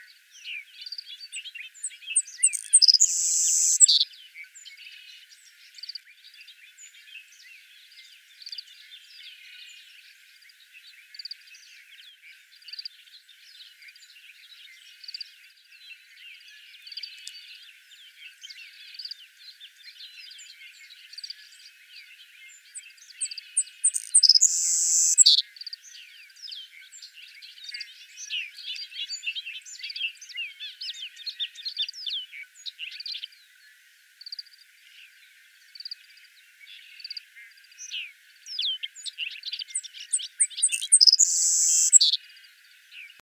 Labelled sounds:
Savannah Sparrow (Passerculus sandwichensis)
- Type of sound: song